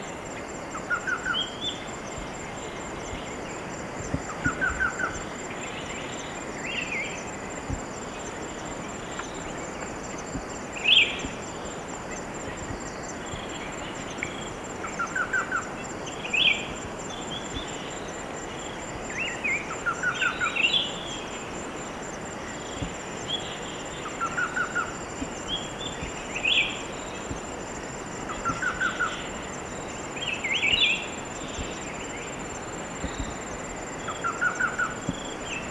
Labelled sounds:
Orange-breasted Trogon (Harpactes oreskios)
- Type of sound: call
- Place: Cát Tiên National Park, Vietnam
- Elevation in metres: 130
- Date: 2000-04-18